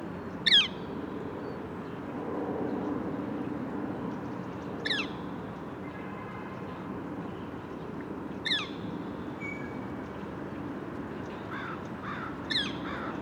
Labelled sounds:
Northern Flicker (Colaptes auratus)
- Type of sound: call
- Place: Jerico Beach, British Columbia, Canada
- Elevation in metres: 0
- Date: 2019-11-14 11:30